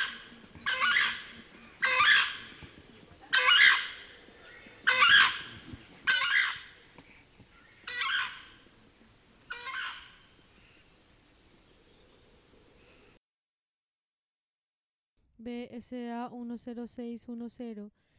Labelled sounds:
Northern Screamer (Chauna chavaria)
- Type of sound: song